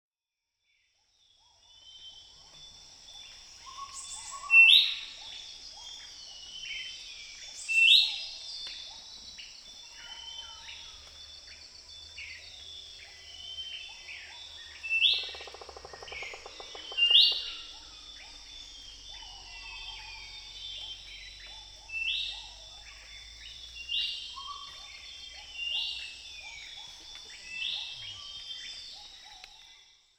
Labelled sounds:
Ferruginous Babbler (Pellorneum bicolor)
- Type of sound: song
- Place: Ulu Muda, Kedah (nr Earth Lodge), Malaysia
- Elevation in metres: 120
- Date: 2018-03-21 08:00